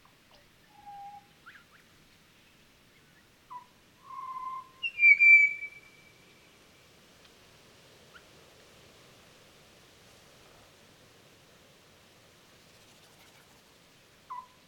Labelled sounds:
Pied Butcherbird (Cracticus nigrogularis)
- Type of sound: song